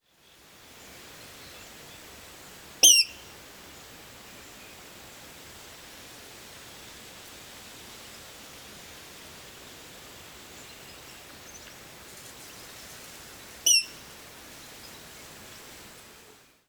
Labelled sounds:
Water Rail (Rallus aquaticus)
- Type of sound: call
- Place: Marjal dels Moros (Sagunt), Valencia, Comunidad Valenciana, Spain
- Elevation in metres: 0
- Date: 2020-06-30 11:08